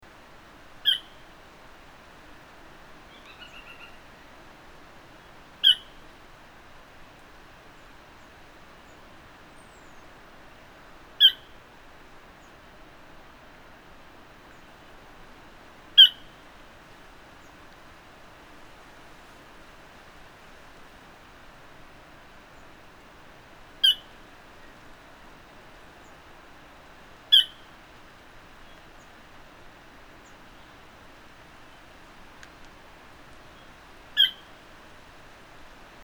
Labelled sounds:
Narino Tapaculo (Scytalopus vicinior)
- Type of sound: call
- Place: RNA Las Tangaras, Choco, Colombia
- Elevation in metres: 1800
- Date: 2011-06-26 06:40